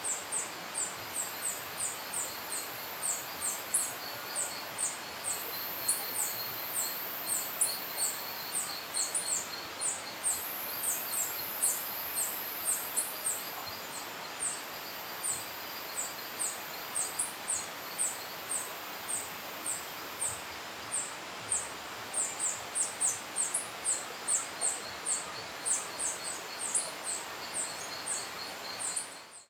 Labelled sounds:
Bananaquit (Coereba flaveola)